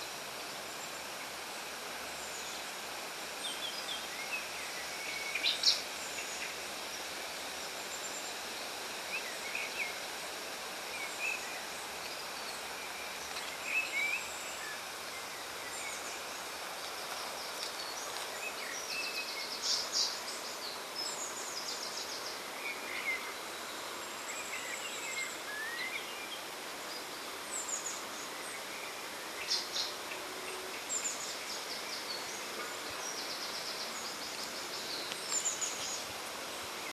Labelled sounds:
Common Blackbird (Turdus merula)